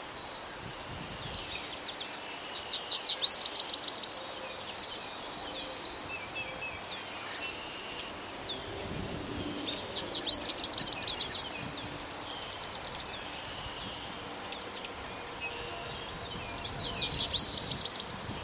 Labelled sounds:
American Goldfinch (Spinus tristis)
- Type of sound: song